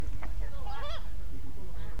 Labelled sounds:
Audouin's Gull (Ichthyaetus audouinii)
- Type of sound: call
- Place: El Baix Ebre (near Deltebre), Tarragona, Catalunya, Spain
- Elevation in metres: 0
- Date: 2014-08-15 11:00
- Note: Call when flying away